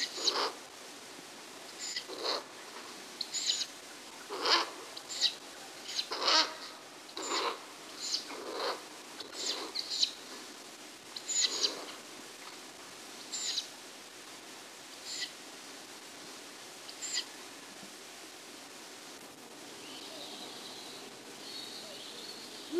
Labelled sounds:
Ural Owl (Strix uralensis)
- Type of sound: call